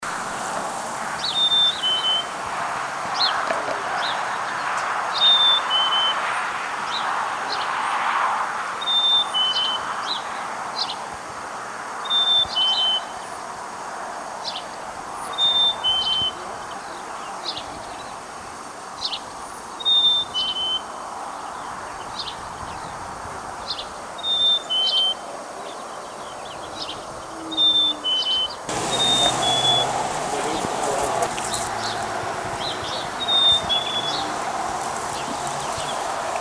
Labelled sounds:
Black-capped Chickadee (Poecile atricapillus)
- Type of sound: song
- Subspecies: garrinus
- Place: Crested Butte, Gunnison County, Colorado, United States
- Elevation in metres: 2550
- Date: 2010-04-22